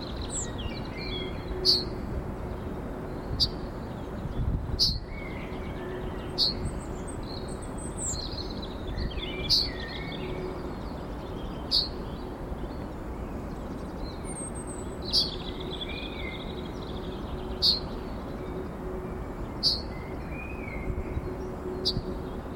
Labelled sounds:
Yellowhammer (Emberiza citrinella)
- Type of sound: call